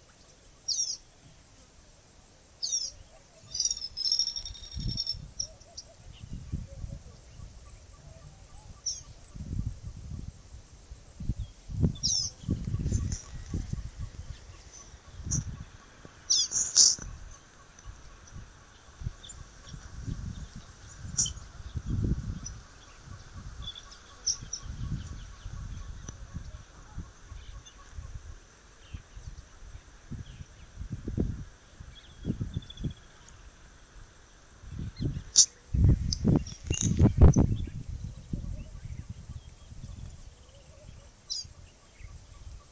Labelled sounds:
Black-rumped Waxbill (Estrilda troglodytes)